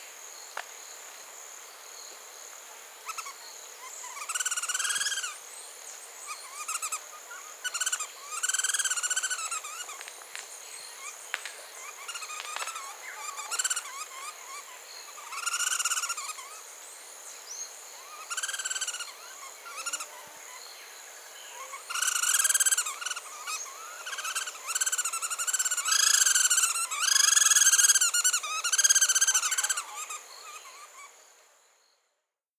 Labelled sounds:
Apical Flycatcher (Myiarchus apicalis)
- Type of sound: call